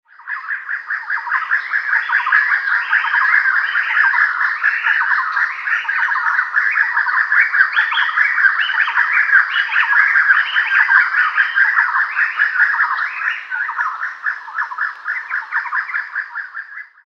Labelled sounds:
Black-hooded Laughingthrush (Garrulax milleti)
- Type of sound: call
- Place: Ho Tuyen Lam, Da Lat, South Annam, Vietnam
- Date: 2003-02-25